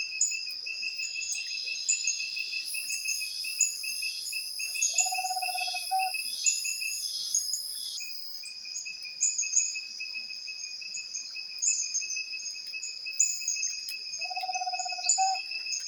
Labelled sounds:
Tropical Screech Owl (Megascops choliba)
- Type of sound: song